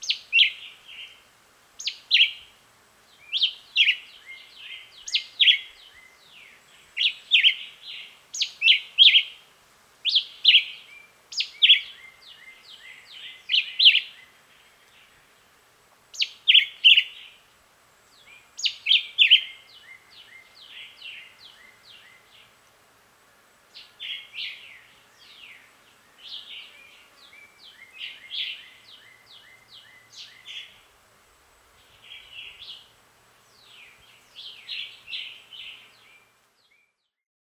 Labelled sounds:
Black-whiskered Vireo (Vireo altiloquus)
- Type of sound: song